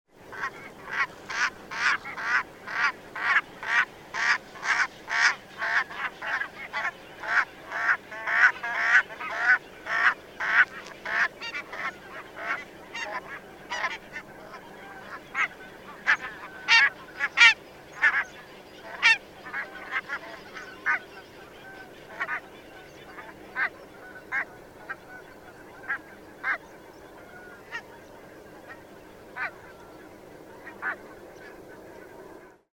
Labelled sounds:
Barnacle Goose (Branta leucopsis)
- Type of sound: alarm call, call, flight call
- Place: Doelpolder, Doel, Oost-Vlaanderen, Belgium
- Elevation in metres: 0
- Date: 2021-01-03 09:00
- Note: Several call types of groups in flight